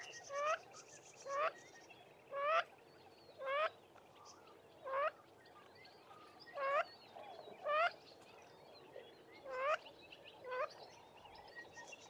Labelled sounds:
Red-billed Teal (Anas erythrorhyncha)
- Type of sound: call